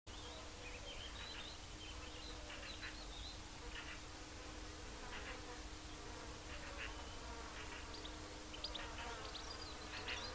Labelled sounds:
European Roller (Coracias garrulus)
- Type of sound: call
- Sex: female, male
- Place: la lantejuela, sevilla, andalucía, Spain
- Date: 2016-04-07
- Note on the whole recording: En un cortijo avandonado. El lugar es un mosaico de barbechos, trigales y olivar de secano salpicado por algún arroyo y laguna